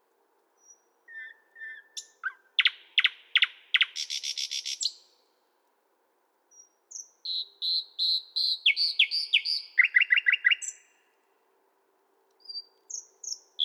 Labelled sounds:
Common Nightingale (Luscinia megarhynchos)
- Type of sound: song